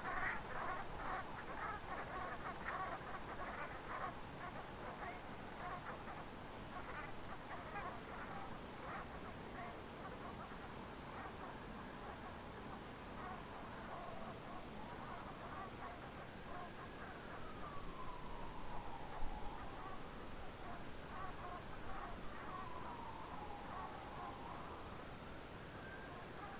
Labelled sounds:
Brant Goose (Branta bernicla)
- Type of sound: nocturnal flight call